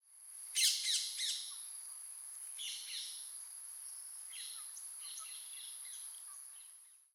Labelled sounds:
Rose-ringed Parakeet (Psittacula krameri)
- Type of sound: flight call
- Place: Ang Mo Kio Town West Park, Singapore
- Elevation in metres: 50
- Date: 2021-11-04 18:00